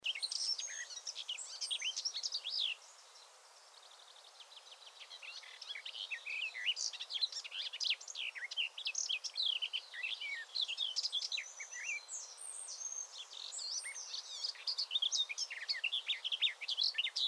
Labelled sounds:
Garden Warbler (Sylvia borin)
- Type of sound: song
- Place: Dooibroek, Sint-Michielsgestel, Noord-Brabant, Netherlands
- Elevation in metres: 0
- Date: 2009-05-16 10:00